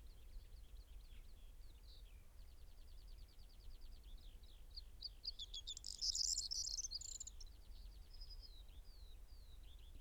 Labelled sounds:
Corn Bunting (Emberiza calandra)
- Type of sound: song